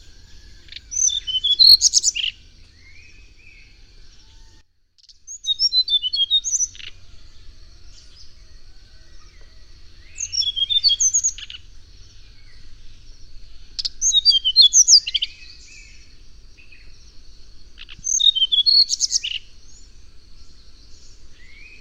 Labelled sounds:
Tickell's Blue Flycatcher (Cyornis tickelliae)
- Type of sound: song
- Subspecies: tickelliae
- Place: Ranthambore, Rajastan, India
- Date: 1999-06-15 07:00